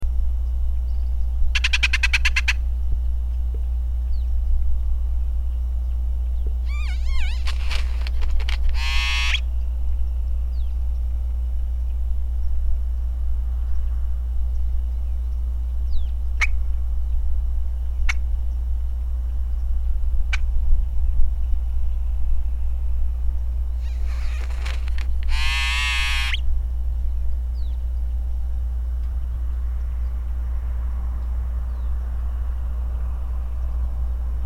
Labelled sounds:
Great-tailed Grackle (Quiscalus mexicanus)
- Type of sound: song
- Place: Minatitlan, refineria de SAnta Alejandrina, Veracruz, Mexico
- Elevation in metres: 40
- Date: 2013-03-28 09:30
- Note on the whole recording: Bid perched on top a electric towers, at 6 metres above ground. Male